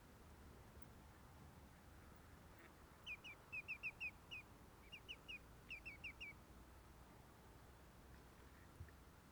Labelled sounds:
Common Greenshank (Tringa nebularia)
- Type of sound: call, flight call
- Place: Gmina Rydzyna (near Dąbcze), leszczyński, wielkopolskie, Poland
- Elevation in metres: 90
- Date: 2019-08-18 05:00